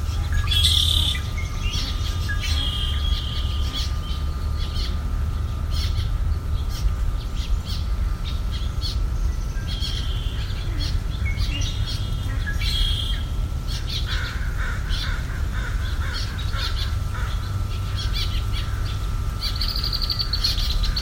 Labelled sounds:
Red-winged Blackbird (Agelaius phoeniceus)
- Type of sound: begging call